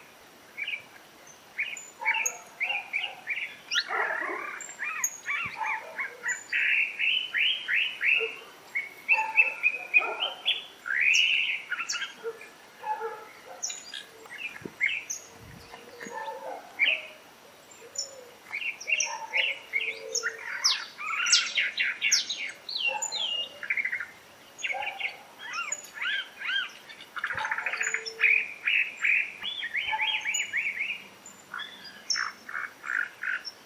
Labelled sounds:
Chalk-browed Mockingbird (Mimus saturninus)
- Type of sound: song